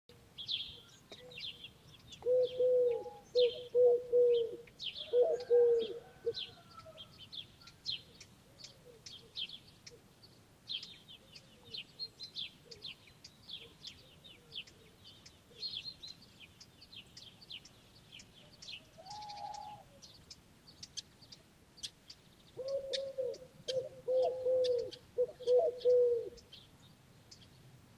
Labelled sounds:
Eurasian Collared Dove (Streptopelia decaocto)
- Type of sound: song
- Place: Oder-Spree (near Tauche), Brandenburg, Germany
- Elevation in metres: 70
- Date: 2019-08-03 06:41